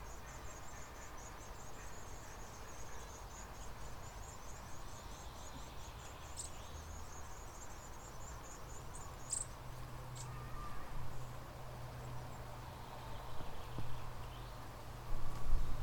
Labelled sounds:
Eurasian Nuthatch (Sitta europaea)